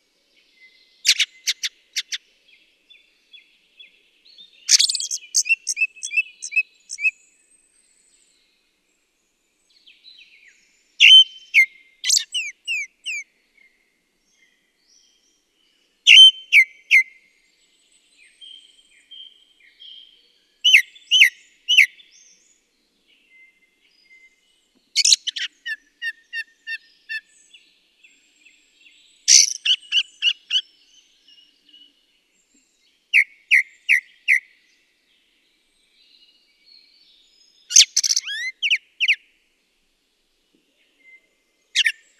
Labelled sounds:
Ring Ouzel (Turdus torquatus)
- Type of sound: song